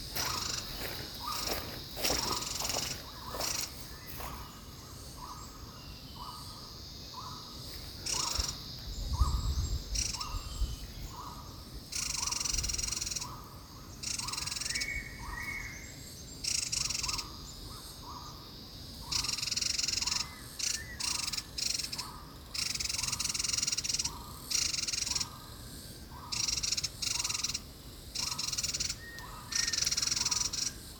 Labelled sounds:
Mountain Tailorbird (Phyllergates cucullatus)
- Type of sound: call
- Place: Tambon Tha Sala, Amphoe Phu Ruea, Chang Wat Loei, Thailand
- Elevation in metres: 1500
- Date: 2022-04-09 10:30